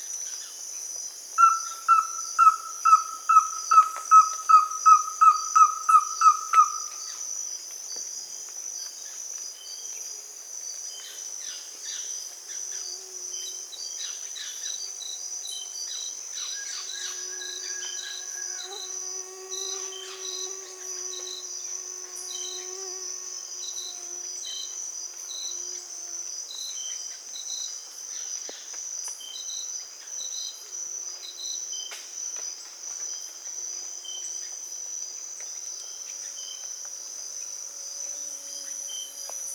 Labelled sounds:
Rusty-belted Tapaculo (Liosceles thoracicus)
- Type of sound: song